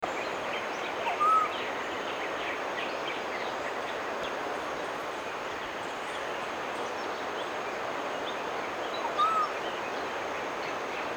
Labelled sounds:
Mountain Oriole (Oriolus percivali)
- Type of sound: song
- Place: Kabolet River, Kapcherop Forest, Cherengani Mountains, Kenya
- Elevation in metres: 2000
- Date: 2020-02-27 17:50